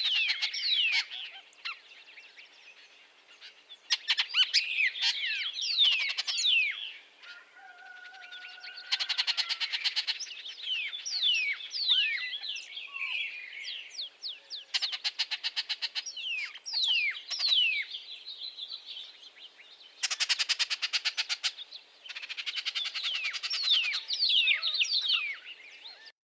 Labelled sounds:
Bullock's Oriole (Icterus bullockii)